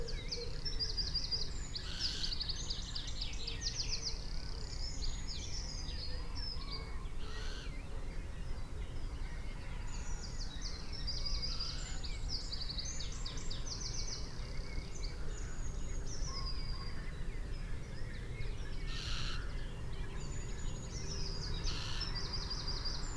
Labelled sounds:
Little Owl (Athene noctua)
- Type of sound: call
- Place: Ryedale District, (near Helperthorpe), North Yorkshire, England, United Kingdom
- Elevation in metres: 70
- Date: 2019-04-18 05:17